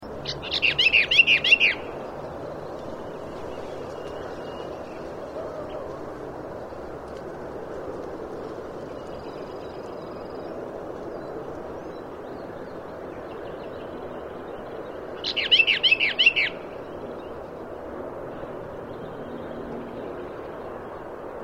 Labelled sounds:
Western Orphean Warbler (Curruca hortensis)
- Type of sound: song
- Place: Plans de la Vinya nova, Collbató, Catalunya, Spain
- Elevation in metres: 440
- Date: 2016-05-14 08:49